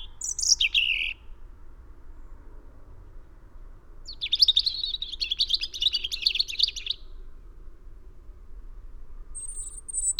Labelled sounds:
European Robin (Erithacus rubecula)
- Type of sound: song